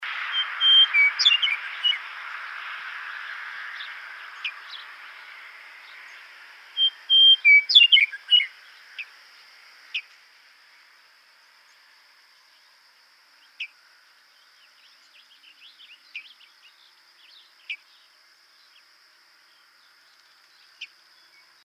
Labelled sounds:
Western Meadowlark (Sturnella neglecta)
- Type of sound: call, song
- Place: Madera, Madera, Chihuahua, Mexico
- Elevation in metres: 2000
- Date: 2013-08-11 07:23
- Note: Individual No 6 recorded here, 2nd recording